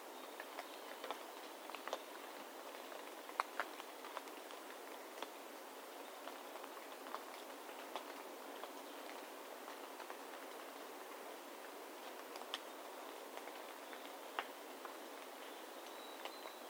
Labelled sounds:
Tawny Owl (Strix aluco)
- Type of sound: song